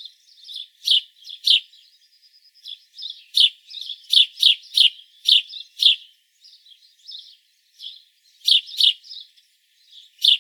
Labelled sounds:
House Sparrow (Passer domesticus)